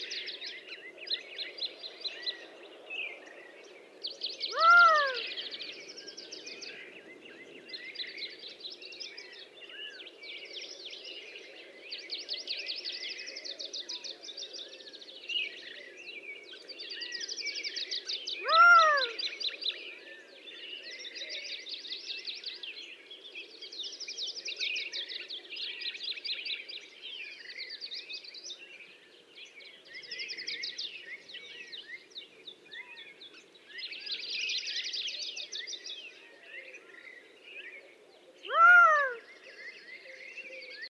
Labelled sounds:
Gambel's Quail (Callipepla gambelii)
- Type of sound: call